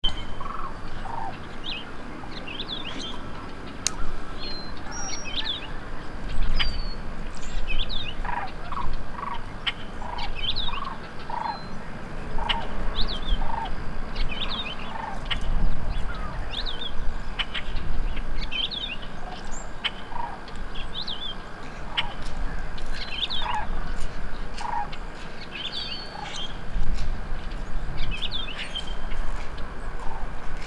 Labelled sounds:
Purple Finch (Haemorhous purpureus)
- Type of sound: call
- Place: Humboldt, SK, Canada
- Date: 2013-05-04 10:17